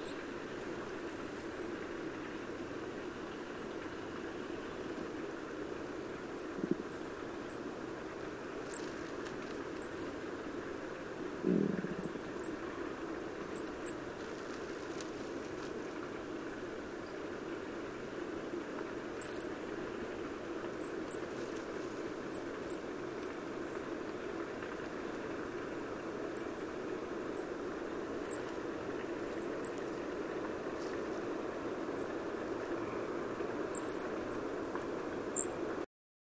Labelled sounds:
Goldcrest (Regulus regulus)
- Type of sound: call